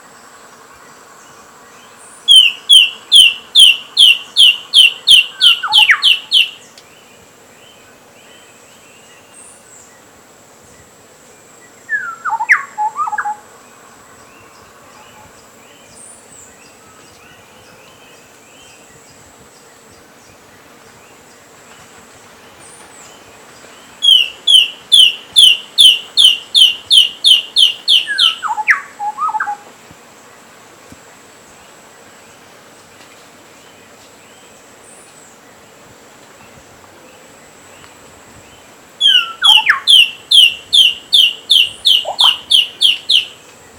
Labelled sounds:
Bare-crowned Antbird (Gymnocichla nudiceps)
- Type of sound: song
- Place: Puerto Boyacá, Boyaca, Colombia
- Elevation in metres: 190
- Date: 2021-12-10 08:00